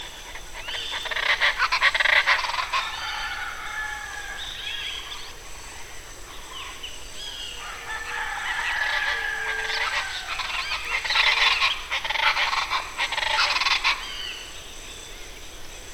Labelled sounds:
West Mexican Chachalaca (Ortalis poliocephala)
- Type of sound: dawn chorus
- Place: Zipolite, Oaxaca, Mexico
- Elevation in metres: 0
- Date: 2001-03-15 07:00
- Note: ID certainty 100%. (Archiv. tape 123 side A track 3 seq. A)